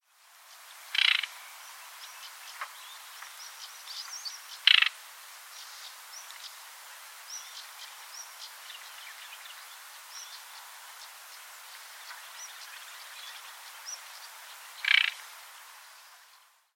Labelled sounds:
Great Reed Warbler (Acrocephalus arundinaceus)
- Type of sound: call
- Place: Port Alfred, Western District, Eastern Cape, South Africa
- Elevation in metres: 0
- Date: 2018-02-17 07:13
- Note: Calling from within the reeds on a drizzly morning